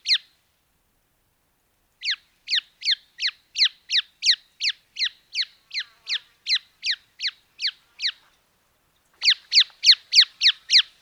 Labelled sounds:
Yellow-plumed Honeyeater (Ptilotula ornata)
- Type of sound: call